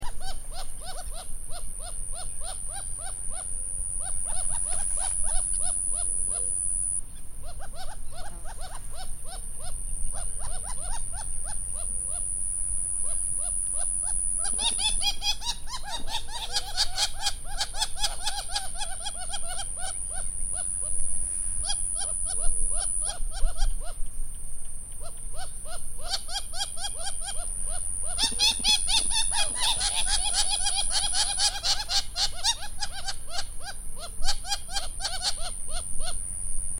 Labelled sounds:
Wattled Jacana (Jacana jacana)
- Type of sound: call
- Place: Las Macanas Marsh, Herrera Province, Panama
- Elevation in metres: 50
- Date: 2010-10-21 10:00